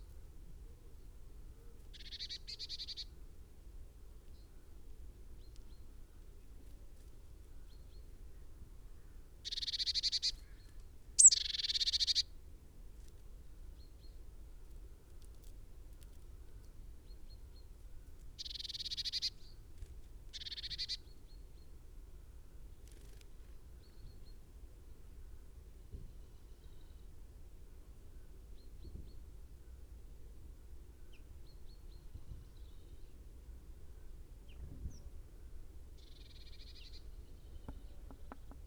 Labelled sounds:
Eurasian Blue Tit (Cyanistes caeruleus)
- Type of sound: call